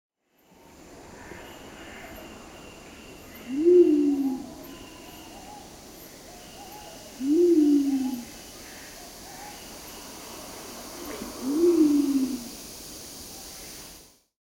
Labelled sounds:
Pied Imperial Pigeon (Ducula bicolor)
- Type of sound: song
- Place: Weda, Central Halmahera, North Maluku, Indonesia
- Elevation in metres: 80
- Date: 2019-09-01 07:00